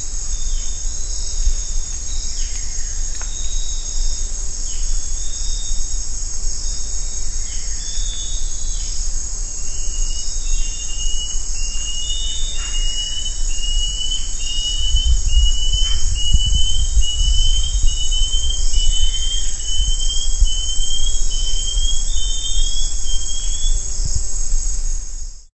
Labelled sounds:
Banded Antbird (Dichrozona cincta)
- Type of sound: Song